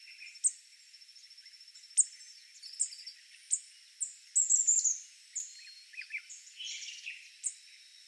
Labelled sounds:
Grey-hooded Sunbird (Aethopyga primigenia)
- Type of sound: call
- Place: Mount Kitanglad Range Natural Park (near Malaybalay City), Bukidnon, Northern Mindanao, Philippines
- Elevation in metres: 1700
- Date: 2016-03-26 08:30